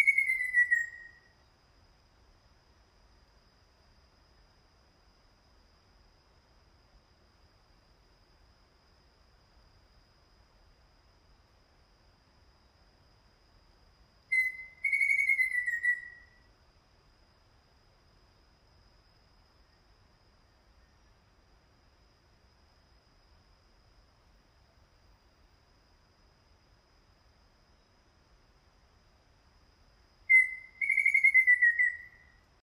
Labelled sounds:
Black-faced Antthrush (Formicarius analis)
- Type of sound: song